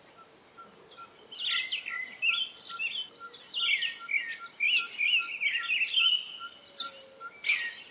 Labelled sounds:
Swallow Tanager (Tersina viridis)
- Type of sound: call, song
- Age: adult
- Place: Parque Estadual Altamiro de Moura Pacheco, Goianápolis, Goiás, Brazil
- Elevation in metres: 800
- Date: 2022-08-13 8:29